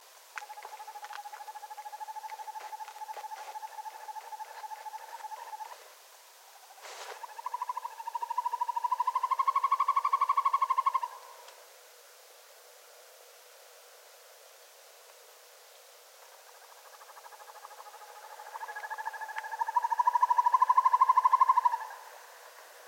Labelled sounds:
Northern Hawk-Owl (Surnia ulula)
- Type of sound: song
- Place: Tromsø, Troms, Norway
- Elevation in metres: 40
- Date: 2018-04-12 23:30
- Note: Zoom F4, Telinga Pro-X Stereo